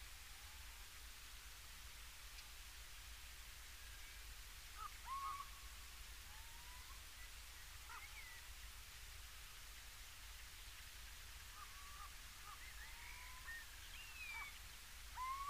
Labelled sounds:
Little Owl (Athene noctua)